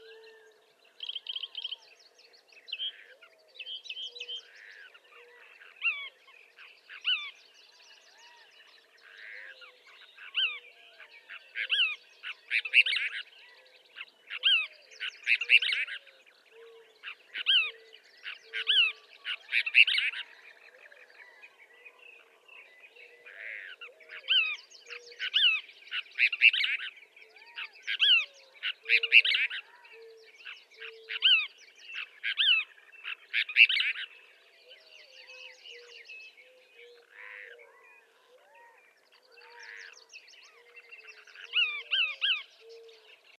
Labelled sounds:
Cassin's Kingbird (Tyrannus vociferans)
- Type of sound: dawn song